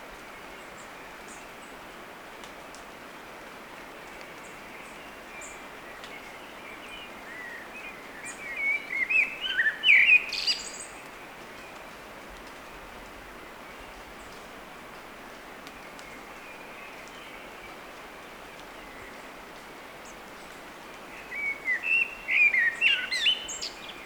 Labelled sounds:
Common Blackbird (Turdus merula)
- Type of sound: song